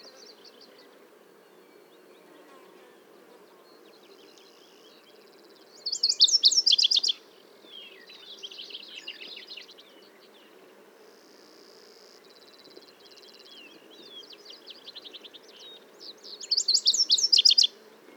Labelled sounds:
Lazuli Bunting (Passerina amoena)
- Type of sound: song